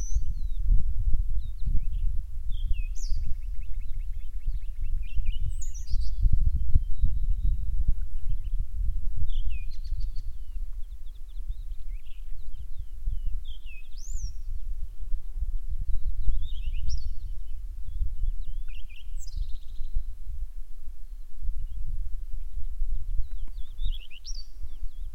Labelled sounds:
Rufous-tailed Scrub Robin (Cercotrichas galactotes)
- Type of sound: song